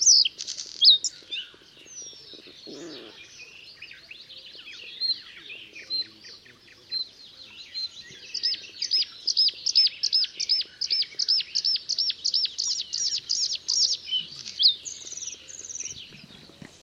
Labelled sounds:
Bluethroat (Luscinia svecica)
- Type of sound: song